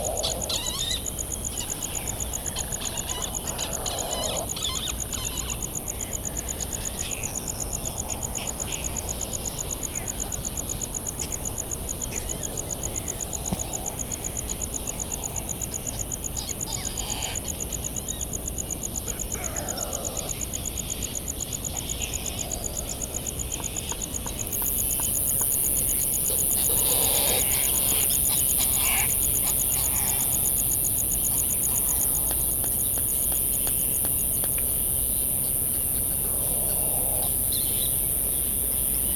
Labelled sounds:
Bonin Petrel (Pterodroma hypoleuca)